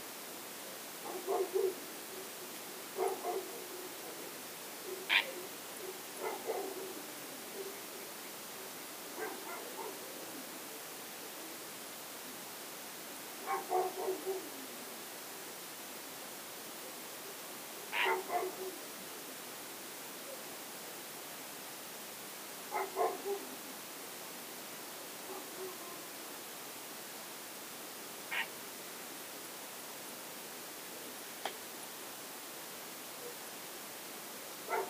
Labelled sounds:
Purple Heron (Ardea purpurea)
- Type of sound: nocturnal flight call